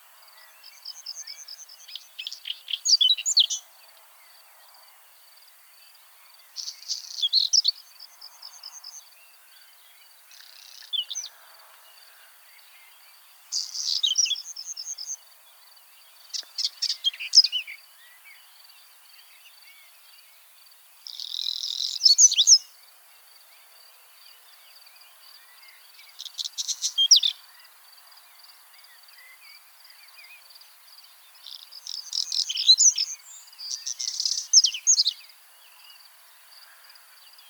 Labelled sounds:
Whinchat (Saxicola rubetra)